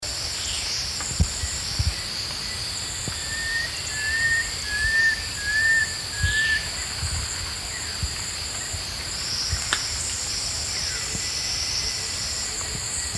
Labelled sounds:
Fasciated Antshrike (Cymbilaimus lineatus)
- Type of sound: song
- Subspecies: intermedius
- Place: Orellana: 'Maxus' road km 37 (27 km SSE Pompeya), Ecuador
- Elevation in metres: 250
- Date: 1994-11-13